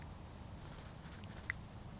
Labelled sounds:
Song Thrush (Turdus philomelos)
- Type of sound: nocturnal flight call
- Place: Raizeux, Yvelines, Île-de-France, France
- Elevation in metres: 130
- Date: 2022-04-15 04:30